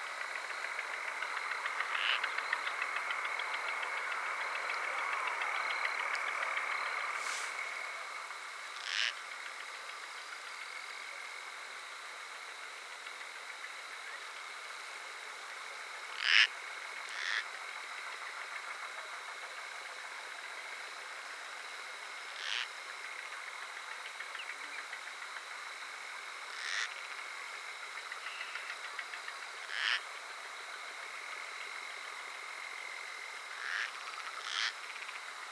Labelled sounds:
Marsh Owl (Asio capensis)
- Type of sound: song